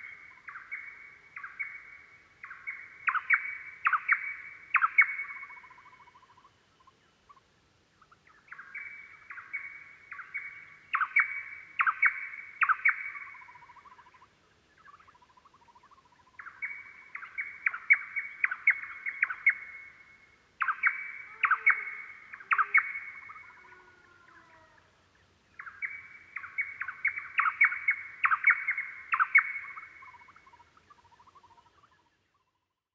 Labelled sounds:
White-eared Honeyeater (Nesoptilotis leucotis)
- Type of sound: song